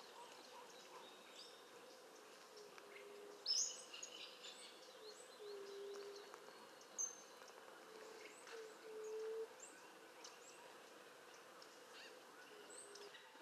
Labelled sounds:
Pacific-slope Flycatcher (Empidonax difficilis)
- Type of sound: call